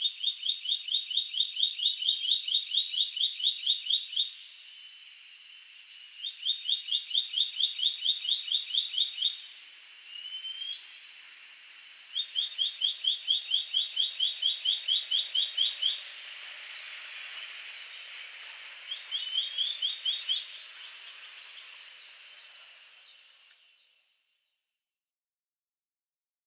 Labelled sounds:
Scrub Greenlet (Hylophilus flavipes)
- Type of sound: song